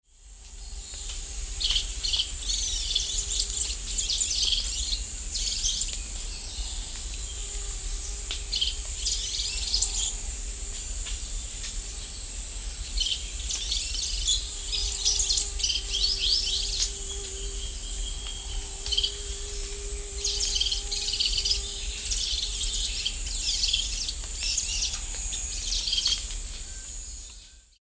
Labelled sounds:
Fulvous-vented Euphonia (Euphonia fulvicrissa)
- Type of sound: song
- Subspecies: purpurascens
- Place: Esmeraldas: Playa de Oro, village and vicinity, Río Santiago, Ecuador
- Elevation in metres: 70
- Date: 1997-06-03